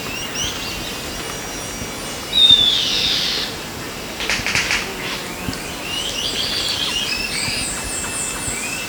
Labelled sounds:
Rufous-vented Ground Cuckoo (Neomorphus geoffroyi)
- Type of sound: bill snapping
- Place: Altos de Campana National Park (near Campana, Panama), Capira District, Panamá, Panama
- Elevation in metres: 800
- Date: 2022-03-10 12:01